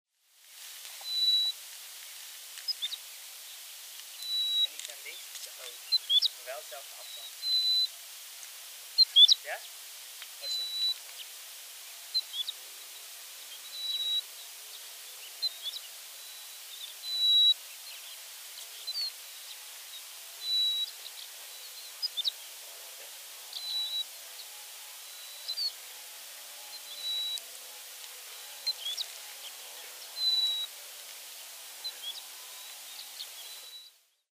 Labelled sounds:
Black-crowned Sparrow-Lark (Eremopterix nigriceps)
- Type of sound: song
- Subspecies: melanauchen
- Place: Barr al Hikman, Oman
- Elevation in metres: 0
- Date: 2012-12-12 10:00